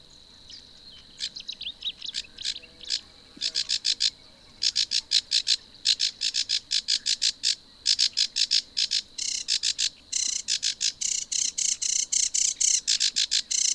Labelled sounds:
Sedge Warbler (Acrocephalus schoenobaenus)
- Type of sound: song
- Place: Saint-Vigor-d'Ymonville, Seine-Maritime, Normandie, France
- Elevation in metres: 0
- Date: 2019-04-22 06:00